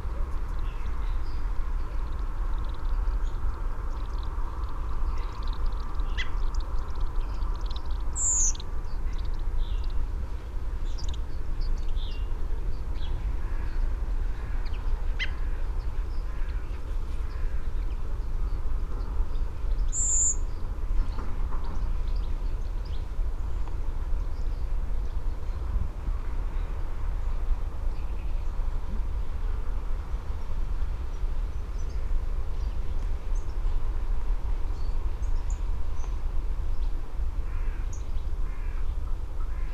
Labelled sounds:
Redwing (Turdus iliacus)